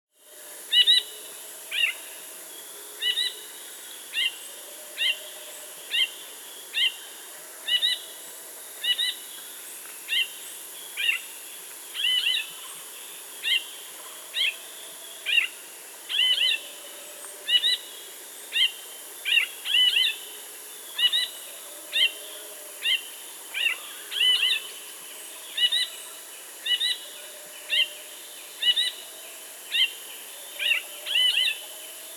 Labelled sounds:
Cinereous Bulbul (Hemixos cinereus)
- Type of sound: call
- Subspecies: connectens
- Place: Mountain Lodge, Tawau Hills, Sabah, Borneo, Malaysia
- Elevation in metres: 700
- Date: 2019-09-07 17:00